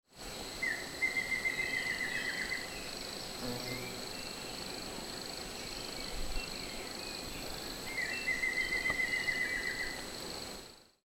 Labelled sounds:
Mayan Antthrush (Formicarius moniliger)
- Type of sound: song
- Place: Reserva de Vida Silvestre El Armado, Olancho, Honduras
- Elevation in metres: 1900
- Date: 2013-05-10 06:00